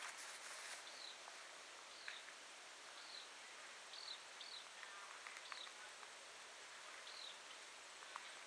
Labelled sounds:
House Wren (Troglodytes aedon)
- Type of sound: call, cheer call
- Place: Lory State Park, Larimer County, Colorado, United States
- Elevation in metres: 1700
- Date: 2017-09-03 09:30